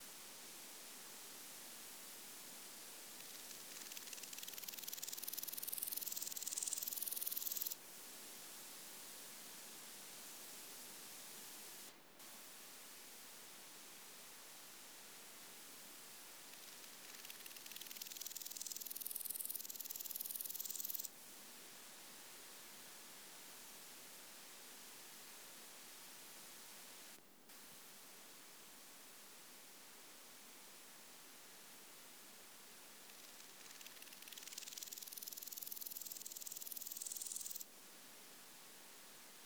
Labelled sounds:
Paragonista hyalina
- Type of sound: calling song
- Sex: male
- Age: adult
- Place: Chiang Mai, foothills of Doi Suthep, near Huei Kaeo Waterfall, Thailand
- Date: 1990-12-05
- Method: studio recording